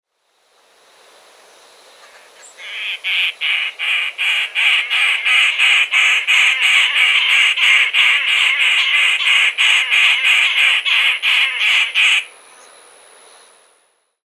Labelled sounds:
Arrow-marked Babbler (Turdoides jardineii)
- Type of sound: song
- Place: Kasanka National Park, Zambia
- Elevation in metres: 1200
- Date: 2020-04-09